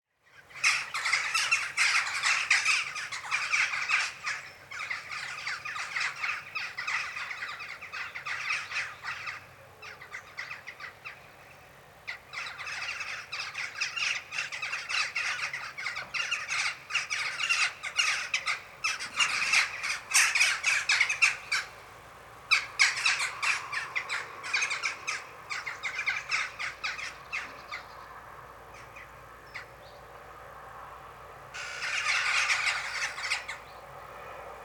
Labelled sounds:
Western Jackdaw (Coloeus monedula)
- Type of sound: flight call
- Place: Cordes-sur-Ciel, Tarn, Occitanie, France
- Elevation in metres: 280
- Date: 2022-01-27 17:50